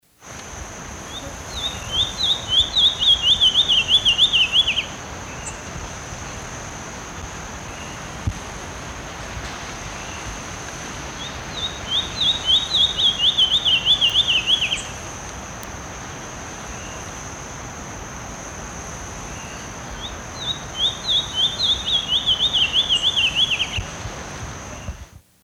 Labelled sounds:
Olive-crowned Yellowthroat (Geothlypis semiflava)
- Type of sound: song
- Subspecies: semiflava
- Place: Pichincha: ridge between Río Mindo and Río Nambillo, 3 km SE Mindo, Ecuador
- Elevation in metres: 1500
- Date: 1995-01-15